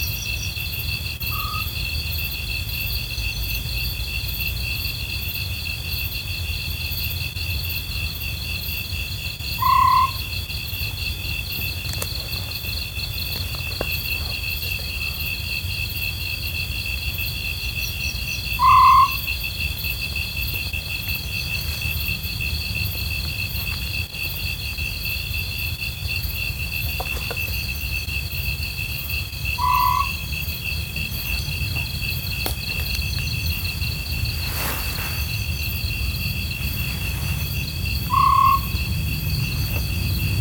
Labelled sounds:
Arabian Scops Owl (Otus pamelae)
- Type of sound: song
- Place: Ayn Hamran, Dhofar, Oman
- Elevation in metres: 90
- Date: 2016-02-24 09:33
- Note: Two males singing from wadi